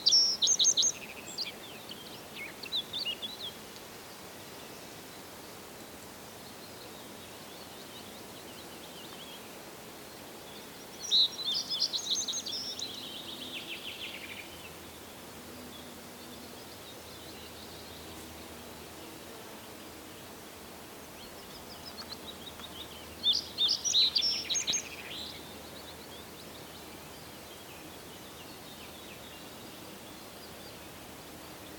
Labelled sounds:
Common Reed Bunting (Emberiza schoeniclus)
- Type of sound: song